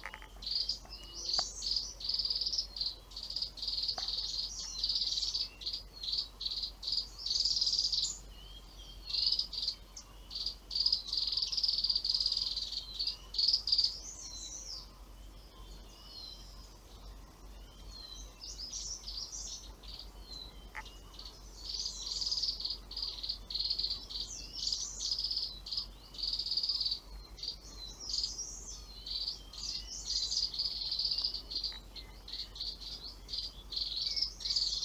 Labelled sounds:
Rufous-winged Fulvetta (Schoeniparus castaneceps)